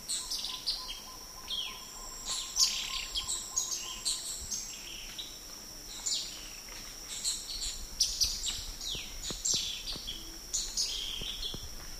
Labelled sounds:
Golden-headed Manakin (Ceratopipra erythrocephala)
- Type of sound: call